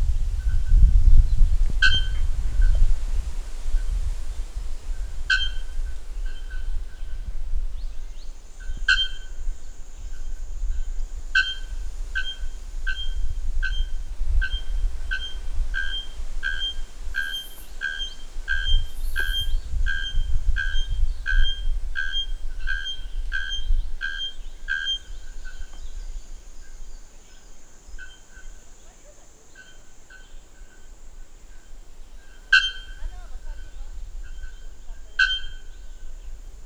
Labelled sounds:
Bare-throated Bellbird (Procnias nudicollis)